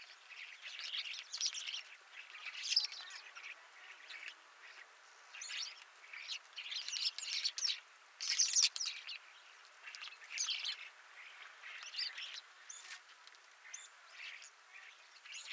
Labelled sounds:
Common Starling (Sturnus vulgaris)